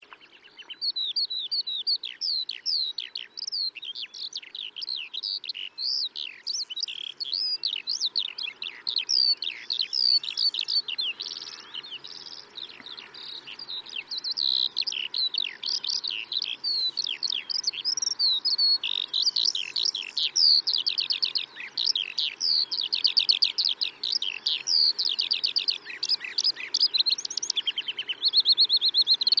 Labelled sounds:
Eurasian Skylark (Alauda arvensis)
- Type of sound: flight song, song
- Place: L'Anoia (near Pujalt), Barcelona, Catalonia, Spain
- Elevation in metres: 700
- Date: 2017-04-11 09:00